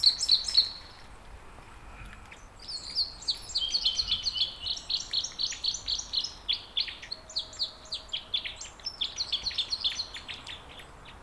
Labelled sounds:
Red Crossbill (Loxia curvirostra)